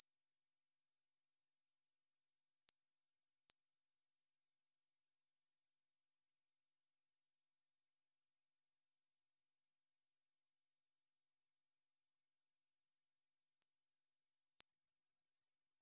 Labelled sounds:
Golden-crowned Kinglet (Regulus satrapa)
- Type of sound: song
- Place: Cape Arago State Park, Coos County, Oregon, United States
- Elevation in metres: 40
- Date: 2021-06-27 10:12